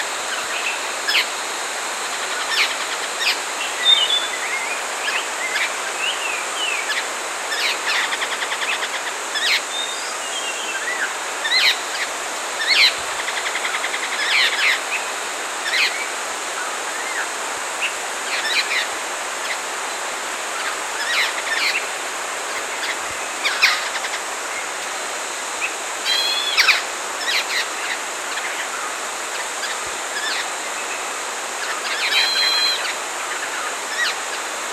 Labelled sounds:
Orange-billed Babbler (Argya rufescens)
- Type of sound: call
- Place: Martin's Lodge area, Sri Lanka
- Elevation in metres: 440
- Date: 2007-03-03 09:30
- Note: More than 5 birds together, close to ground, in tea plantation at forest edge, next to entrance gate